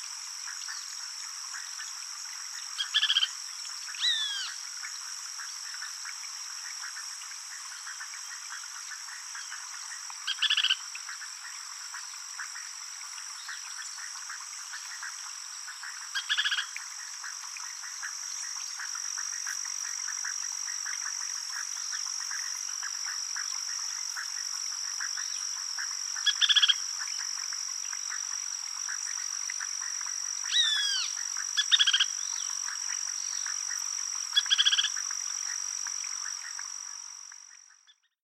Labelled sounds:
Dark-breasted Spinetail (Synallaxis albigularis)
- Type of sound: song